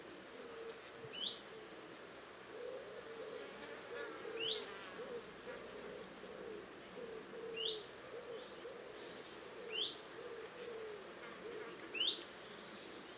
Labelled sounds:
Common Chiffchaff (Phylloscopus collybita)
- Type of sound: call
- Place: Brunehaut, Hainaut, Wallonie, Belgium
- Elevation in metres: 40
- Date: 2021-08-03 14:12